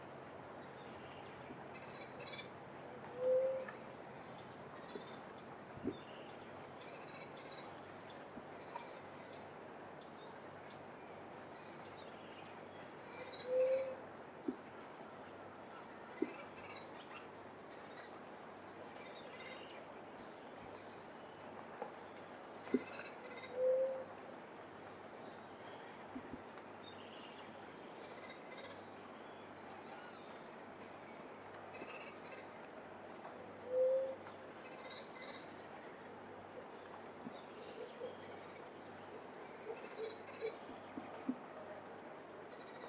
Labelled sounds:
White-tipped Dove (Leptotila verreauxi)
- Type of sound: song
- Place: Roura, Beauséjour, French Guiana
- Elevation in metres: 110
- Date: 2018-05-09 09:30